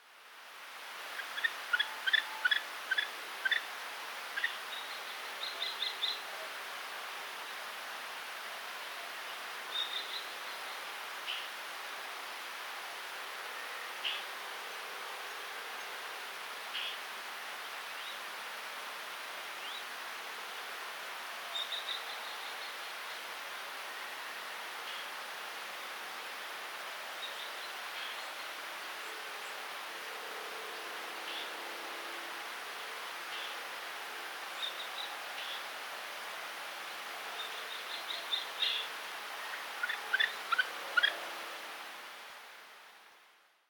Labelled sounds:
Little Grey Woodpecker (Dendropicos elachus)
- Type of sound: call
- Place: Lompoul, Louga Region, Senegal
- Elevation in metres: 20
- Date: 2019-12-01 07:30
- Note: One of two birds calling while perched on dead tree trunk, at start of recording and again at 0:38